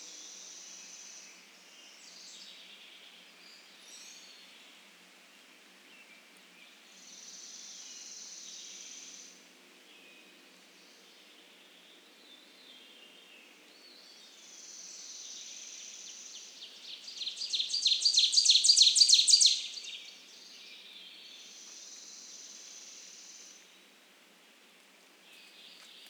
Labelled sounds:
Ovenbird (Seiurus aurocapilla)
- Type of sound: song